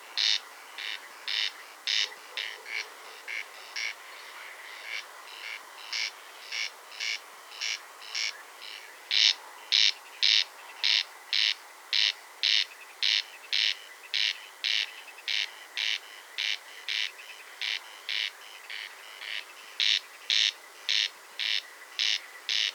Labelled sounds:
Corn Crake (Crex crex)
- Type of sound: song
- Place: Tiercé, Maine-et-Loire, Pays de la Loire, France
- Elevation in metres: 20
- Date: 2019-05-25 02:00